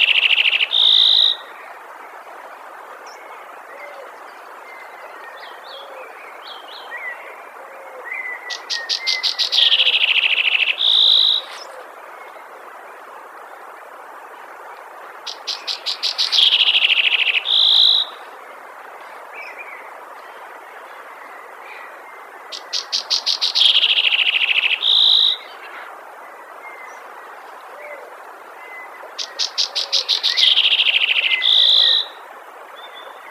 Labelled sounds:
Cone-billed Tanager (Conothraupis mesoleuca)
- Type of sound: song